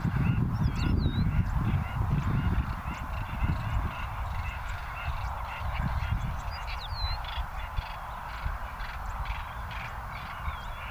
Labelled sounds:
Rufous-naped Lark (Mirafra africana)
- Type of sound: call
- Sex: male, uncertain
- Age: adult
- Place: Grassland area near Marianne ave, Centurion, Gauteng, South Africa
- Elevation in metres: 1400
- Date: 2020-12-17 09:00